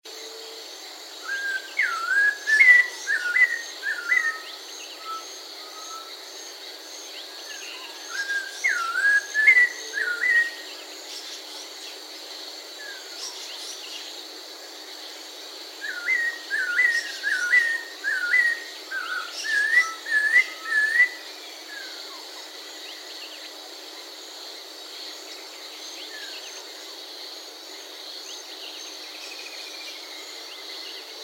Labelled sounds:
Varzea Thrush (Turdus sanchezorum)
- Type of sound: call, song
- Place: Depto. Amazonas, Isla Ronda, Colombia
- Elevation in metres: 100
- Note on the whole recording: Only known Colombian record of Turdus sanchezorum sp. nov. Unsolicited song (0-38 sec) and calls from two birds (39-50 sec)